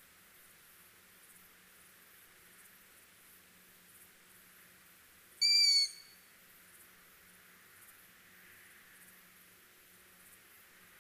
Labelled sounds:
Long-eared Owl (Asio otus)
- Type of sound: call of fledglings